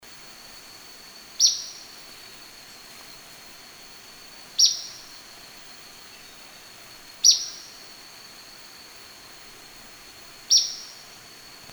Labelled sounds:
Ornate Flycatcher (Myiotriccus ornatus)
- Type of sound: call
- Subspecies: phoenicurus
- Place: Wildsumaco, 5km NW Guagua Sumaco, Napo, Ecuador
- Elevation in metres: 1450
- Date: 2011-01-31 8:20